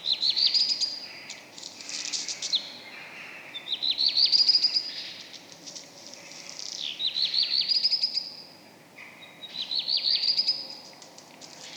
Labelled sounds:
Black Redstart (Phoenicurus ochruros)
- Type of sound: song